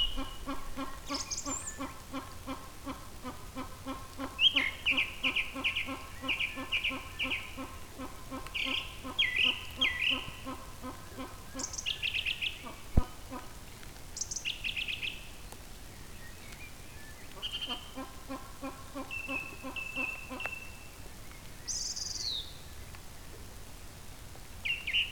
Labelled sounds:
Western Capercaillie (Tetrao urogallus)
- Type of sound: alarm call